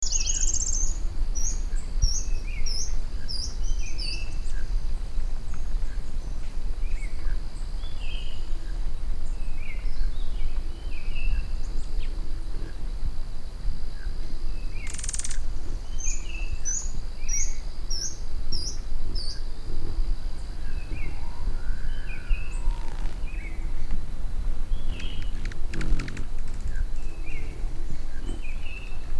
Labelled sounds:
White-whiskered Hermit (Phaethornis yaruqui)
- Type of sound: call
- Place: Distrito Metropolitano de Quito, Pichincha, Parroquia Nanegalito, Nueva Granada, Hacienda Los Yumbos, Ecuador
- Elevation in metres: 1600
- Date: 2020-08-16 06:48